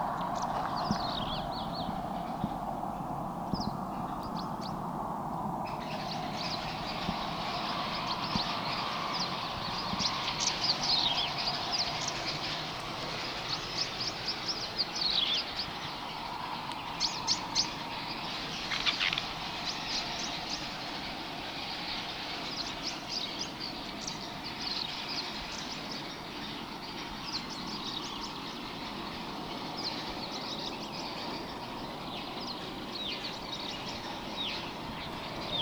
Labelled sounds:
South African Cliff Swallow (Petrochelidon spilodera)
- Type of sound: call